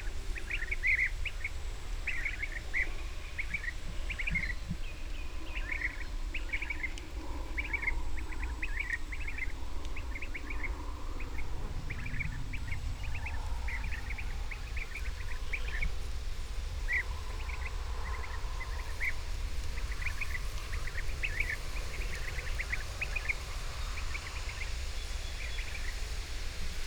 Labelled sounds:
European Bee-eater (Merops apiaster)
- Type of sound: call, flight call
- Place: Mas d'Agon, Camargue, France
- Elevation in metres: 0
- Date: 2023-07-21 19:00